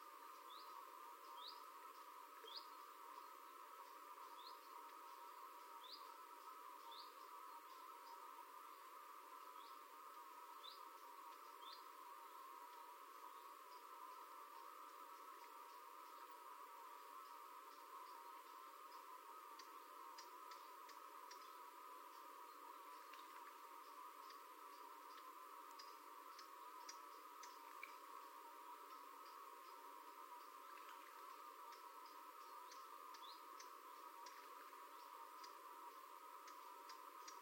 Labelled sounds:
Eurasian Blackcap (Sylvia atricapilla)